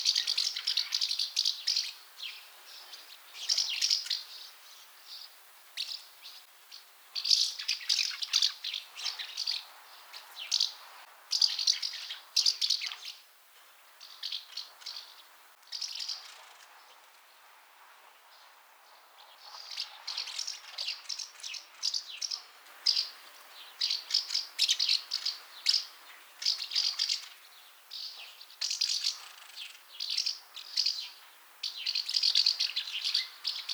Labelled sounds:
Common House Martin (Delichon urbicum)